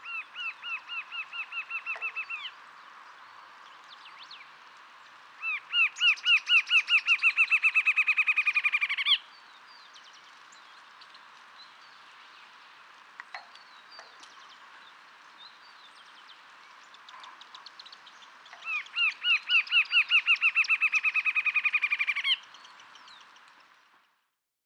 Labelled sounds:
Rufous-capped Antshrike (Thamnophilus ruficapillus)
- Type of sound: song